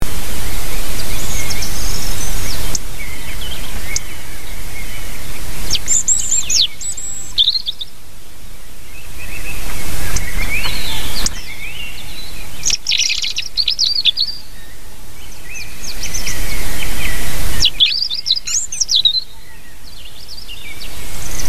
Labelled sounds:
European Robin (Erithacus rubecula)
- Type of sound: song
- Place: Vecpils pagasts, Durbe Municipality, Latvia
- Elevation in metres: 70
- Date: 2019-04-14 05:31